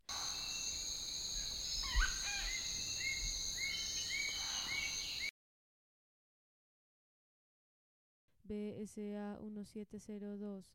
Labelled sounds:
Scaly-breasted Woodpecker (Celeus grammicus)
- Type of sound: song
- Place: Caquetá, Solano, PNN Chiribiquete, Mesay Alto, Colombia
- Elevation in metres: 350
- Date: 2000-01-01